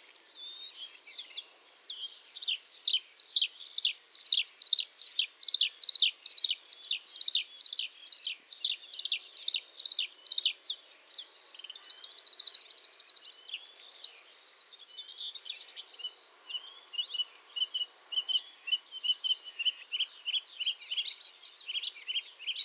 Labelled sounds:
Bluethroat (Luscinia svecica)
- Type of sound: song